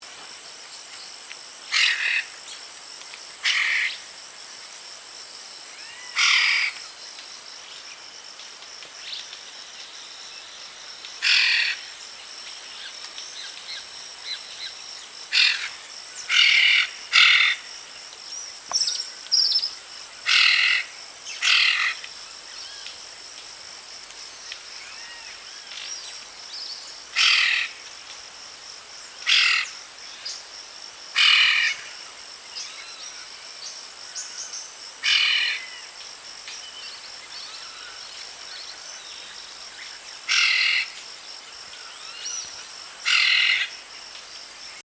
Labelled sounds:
Black-capped Donacobius (Donacobius atricapilla)
- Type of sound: call
- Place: Reserva Ecológica de Guapi Açu (REGUA), RJ, Brazil
- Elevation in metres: 30
- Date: 2017-08-24 12:30